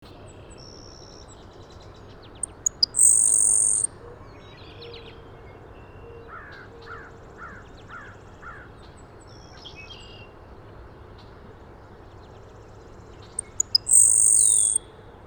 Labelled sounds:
Grasshopper Sparrow (Ammodramus savannarum)
- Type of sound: song
- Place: Jackson Marsh, Washington Co., Wisconsin, United States
- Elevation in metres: 254
- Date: 2009-06-27 07:30